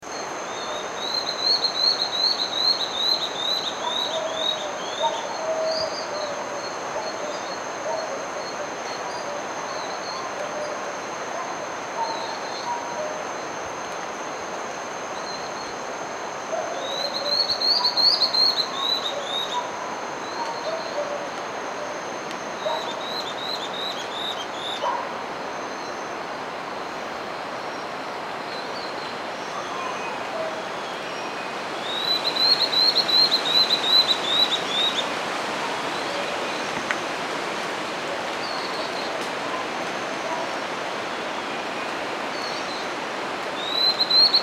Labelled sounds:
Spotted Antbird (Hylophylax naevioides)
- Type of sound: song
- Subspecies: capnitis
- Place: Arenal Observatory Lodge, Fortuna, Costa Rica
- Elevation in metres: 750
- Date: 2019-07-16 07:00